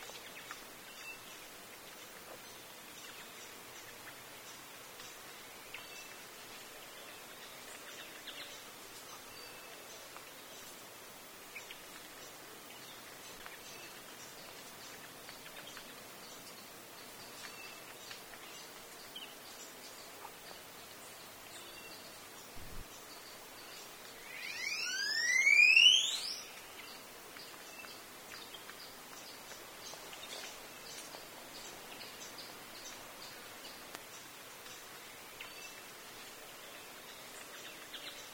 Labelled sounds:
Highland Guan (Penelopina nigra)
- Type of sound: song